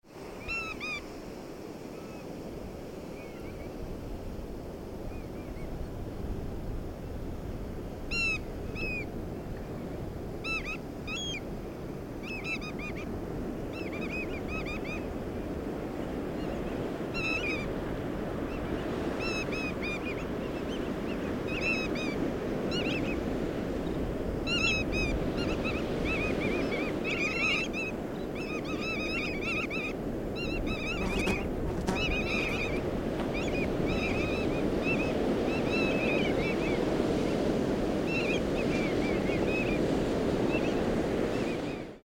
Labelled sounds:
Willet (Tringa semipalmata)
- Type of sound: flight call
- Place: Mana, rice fields, French Guiana
- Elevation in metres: 2
- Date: 2008-10-18
- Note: natural recording, About 10 birds in flight